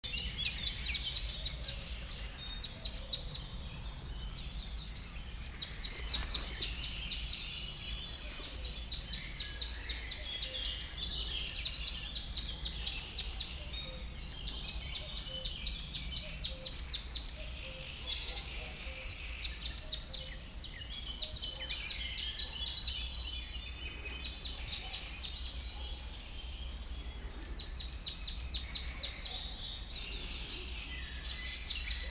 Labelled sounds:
Great Tit (Parus major)
- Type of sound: call, song
- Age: juvenile
- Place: Mezőcsokonya, Kaposvári, Somogy County, Hungary
- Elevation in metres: 40
- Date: 2017-05-29 06:30
- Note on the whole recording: from wood